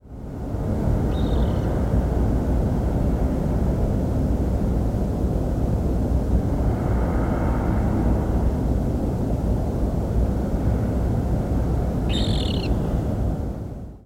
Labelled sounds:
Water Rail (Rallus aquaticus)
- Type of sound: nocturnal flight call
- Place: Tarnos, Landes, Nouvelle-Aquitaine, France
- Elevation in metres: 40
- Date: 2020-03-25 04:00